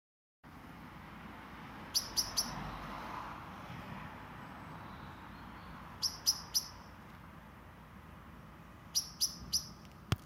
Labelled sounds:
Common Blackbird (Turdus merula)
- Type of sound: call
- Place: V. Curtatone 52 - Ex Pediatrico (near Arezzo), Provincia di Arezzo, Toscana, Italy
- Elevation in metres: 260
- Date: 2022-10-17 07:00